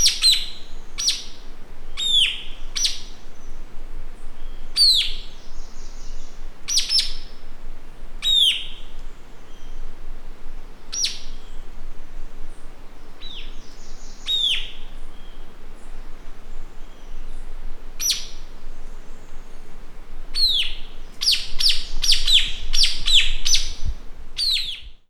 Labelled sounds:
White-capped Tanager (Sericossypha albocristata)
- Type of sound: call